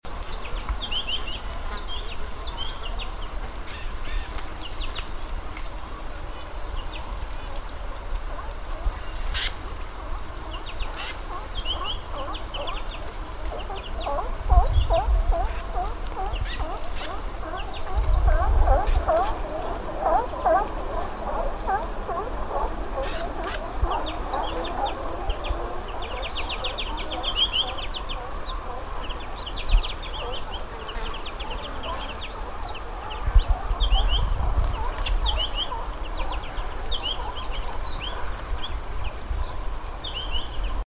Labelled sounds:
American Goldfinch (Spinus tristis)
- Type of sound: call
- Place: Rocky Point Bird Observatory, Metchosin, Vancouver Island, BC, Canada
- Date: 2012-08-16 08:36
- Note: juveniles; scrape calls were during in-flight aggressive chases between AMGO Recorded on a Marantz PMD661 recorder using a Sennheiser ME66 microphone